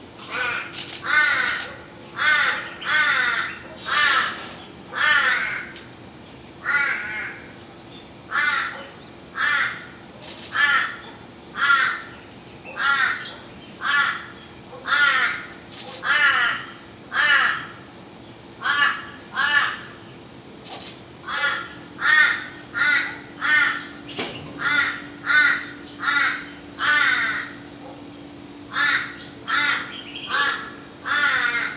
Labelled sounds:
Torresian Crow (Corvus orru)
- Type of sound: call
- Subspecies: cecilae
- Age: adult
- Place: Charles Darwin University, Darwin Municipality, Northern Territory, Australia
- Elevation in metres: 10
- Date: 2021-05-18 18:04
- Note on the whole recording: calls of single Torresian Crow in violent battle with an immature Channel-billed Cuckoo; cuckoo can be heard vocalising at 0:39